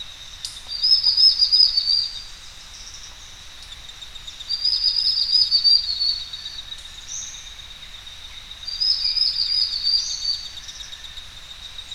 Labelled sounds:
White-bibbed Antbird (Myrmoderus loricatus)
- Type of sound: song